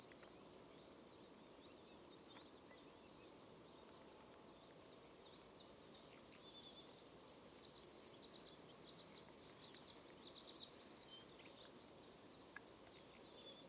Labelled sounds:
Bluethroat (Luscinia svecica)
- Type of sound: song
- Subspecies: cyanecula
- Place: Warnow near Benitz, Mecklenburg-Vorpommern, Germany
- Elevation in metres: 0
- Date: 2019-04-18 10:15